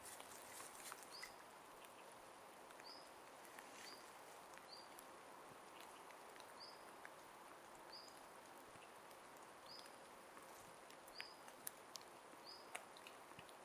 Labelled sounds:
Red-flanked Bluetail (Tarsiger cyanurus)
- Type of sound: call
- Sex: male
- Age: adult
- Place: Sieradz, Powiat sieradzki, Łódzkie, Poland
- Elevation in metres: 130
- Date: 2020-11-29 08:30